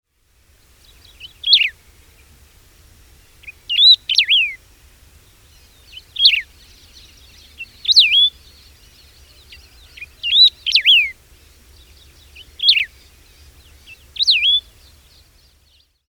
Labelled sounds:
Wedge-tailed Grass Finch (Emberizoides herbicola)
- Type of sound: song
- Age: adult
- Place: Queimados, Rio de Janeiro, Brazil
- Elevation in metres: 60
- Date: 2020-08-27 08:04